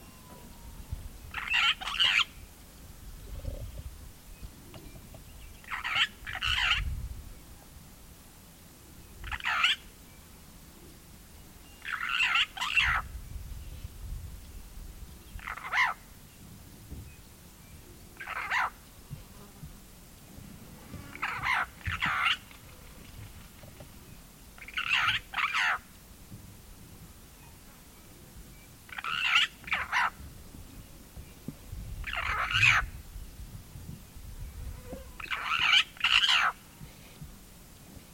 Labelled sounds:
Burchell's Starling (Lamprotornis australis)
- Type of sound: song
- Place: Borakalalo, North West, South Africa
- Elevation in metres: 1000
- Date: 2015-09-18 10:00